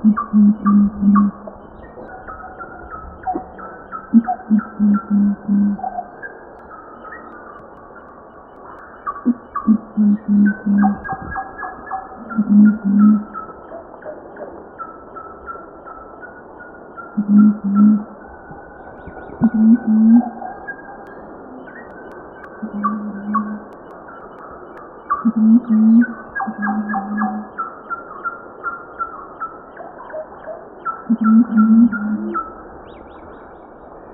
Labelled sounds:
Dark-backed Imperial Pigeon (Ducula lacernulata)
- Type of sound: song